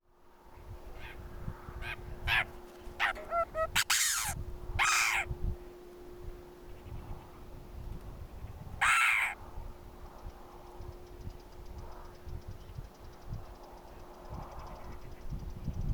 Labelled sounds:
Eurasian Hoopoe (Upupa epops)
- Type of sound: call, flight call
- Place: Marjal dels Moros (Sagunt), Valencia, Comunidad Valenciana, Spain
- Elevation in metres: 0
- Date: 2021-03-07 07:47